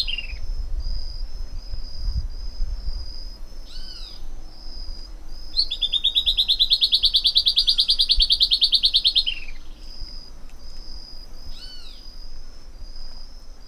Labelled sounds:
Silvered Antbird (Sclateria naevia)
- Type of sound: song